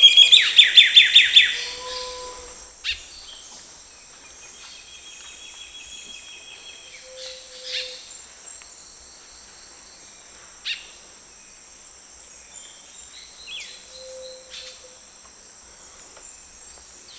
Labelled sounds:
Scarlet-rumped Cacique (Cacicus microrhynchus)